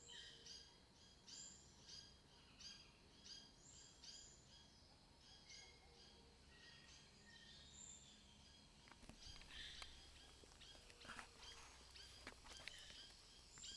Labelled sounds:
Green Hermit (Phaethornis guy)
- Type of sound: call